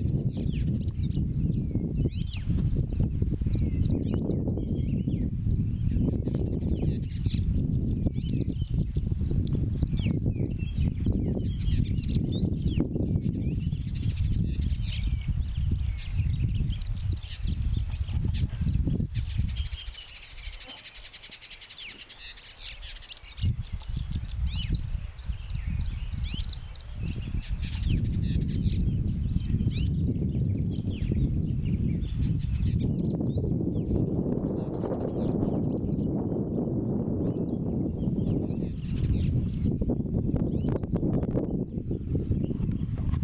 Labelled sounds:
Village Indigobird (Vidua chalybeata)
- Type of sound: call